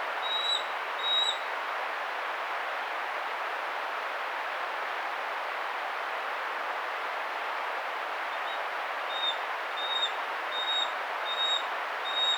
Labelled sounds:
Harris's Hawk (Parabuteo unicinctus)